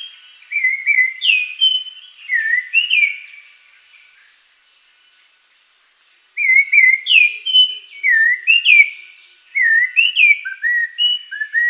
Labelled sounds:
Abyssinian Ground Thrush (Geokichla piaggiae)
- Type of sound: song